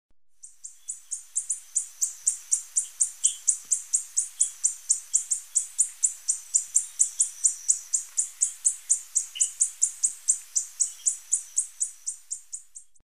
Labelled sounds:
Violet-tailed Sylph (Aglaiocercus coelestis)
- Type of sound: song
- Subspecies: coelestis
- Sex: female
- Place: Pichincha: Mindo area, Ecuador
- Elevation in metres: 1400
- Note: Moore et al. 2013: Bird Sounds of Ecuador DVD Foraging, territorial bird